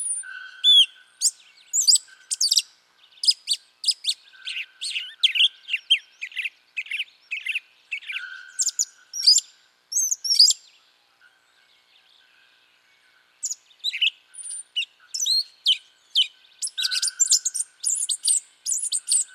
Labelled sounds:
Yellow-legged Thrush (Turdus flavipes)
- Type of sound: song